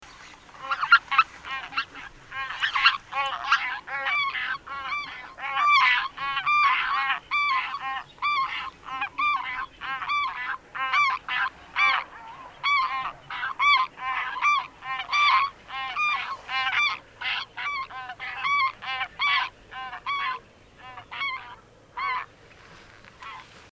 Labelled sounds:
Greater White-fronted Goose (Anser albifrons)
- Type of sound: call
- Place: Freshwater Lake, Barrow, North Slope Borough, Alaska, United States
- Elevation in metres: 10
- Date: 2013-06-11 23:00
- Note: natural vocalizations; calls from a pair of birds flying over